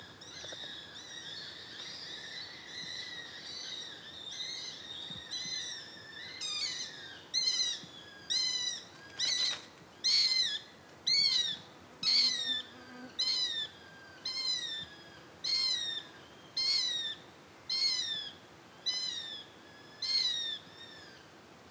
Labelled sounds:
Eurasian Sparrowhawk (Accipiter nisus)
- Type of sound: call
- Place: Naturpark Stromberg-Heuchelberg, Baden-Württemberg, Germany
- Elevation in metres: 400
- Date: 2020-07-19 17:24